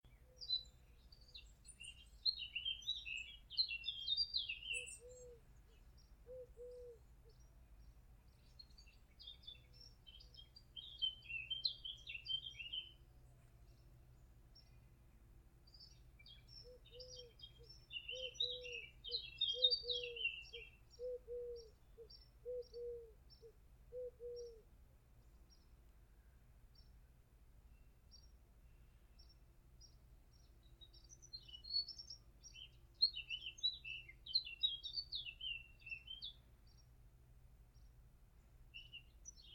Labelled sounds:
Eurasian Blackcap (Sylvia atricapilla)
- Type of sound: song
- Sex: male
- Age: adult
- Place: COMINES-WARNETON, Comines, Jardin, HAINAUT, WALLONIE., Belgium
- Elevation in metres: 20
- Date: 2020-04-24 10:00